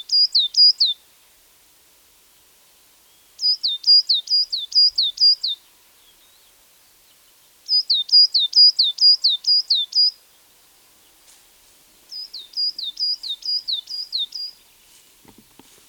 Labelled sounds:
Coal Tit (Periparus ater)
- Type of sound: song